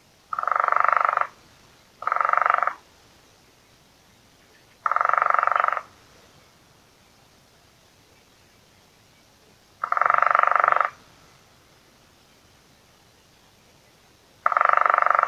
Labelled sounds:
Lesser Spotted Woodpecker (Dryobates minor)
- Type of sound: drumming